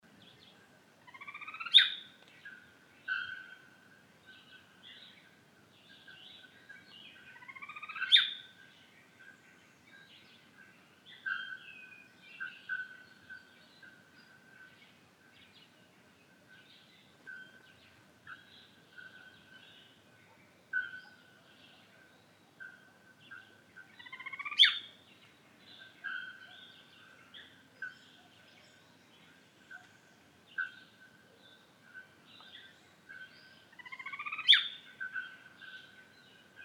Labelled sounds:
Greyish Mourner (Rhytipterna simplex)
- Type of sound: song
- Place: Rio Preto, Itanhaém, São Paulo, Brazil
- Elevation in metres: 20
- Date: 2016-09-09 11:00